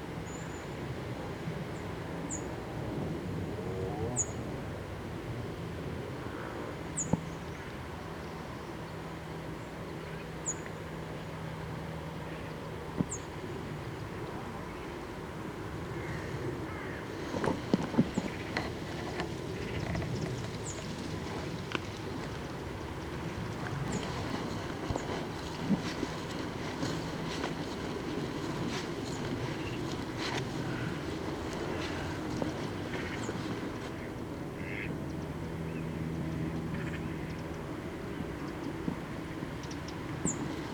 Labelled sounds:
Cirl Bunting (Emberiza cirlus)